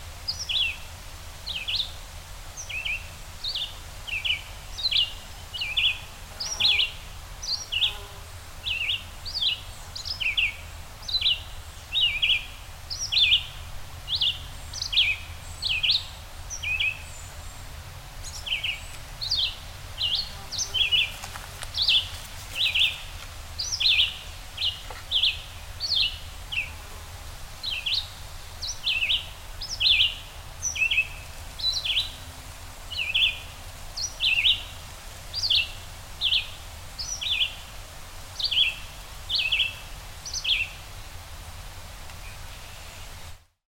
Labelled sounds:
Red-eyed Vireo (Vireo olivaceus)
- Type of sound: song